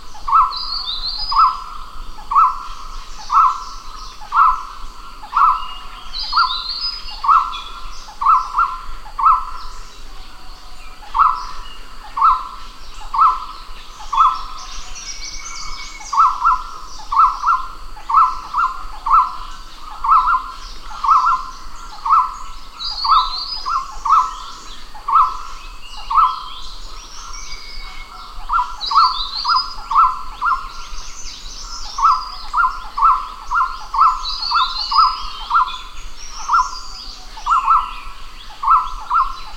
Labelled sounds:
Golden-throated Barbet (Psilopogon franklinii)
- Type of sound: song